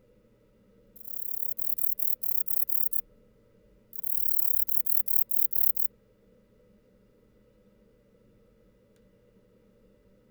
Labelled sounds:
Bicolorana bicolor
- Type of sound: calling song